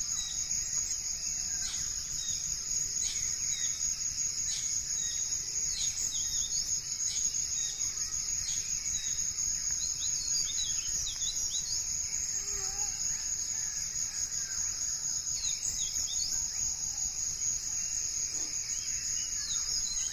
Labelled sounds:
Black-crowned White-eye (Zosterops atrifrons)
- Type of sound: dawn song